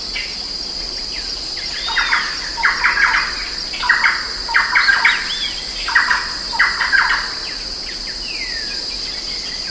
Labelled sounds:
Thrush-like Wren (Campylorhynchus turdinus)
- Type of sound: song
- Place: Pilcomayo, Formosa, Argentina
- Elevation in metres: 80
- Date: 2018-04-17 08:00